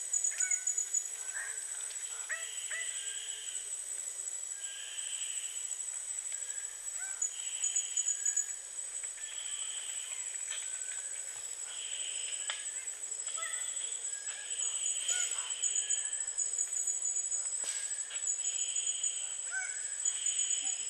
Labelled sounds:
Greater Bird-of-paradise (Paradisaea apoda)
- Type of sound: call